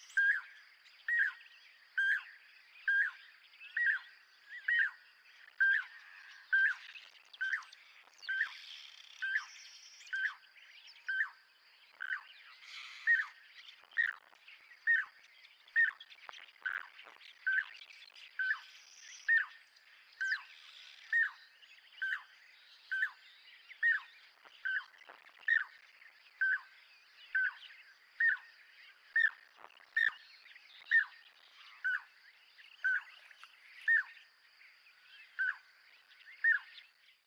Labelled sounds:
Levaillant's Cuckoo (Clamator levaillantii)
- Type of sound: song